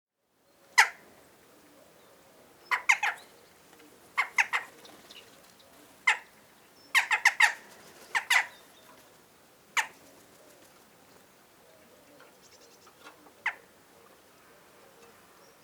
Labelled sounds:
Western Jackdaw (Coloeus monedula)
- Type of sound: call
- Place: Cordes-sur-Ciel, Tarn, Occitanie, France
- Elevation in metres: 280
- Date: 2023-01-08 10:15
- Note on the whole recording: High-pass filtered . ls5 + internal mics